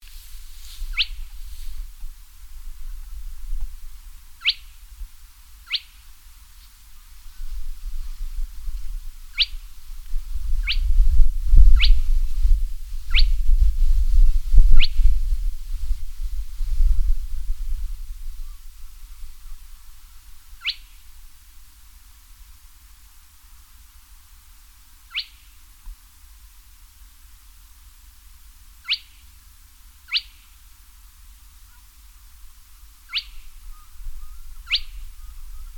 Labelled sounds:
Spotted Crake (Porzana porzana)
- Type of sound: song
- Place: WITHHELD, United Kingdom
- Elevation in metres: 5
- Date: 2017-06-24 23:00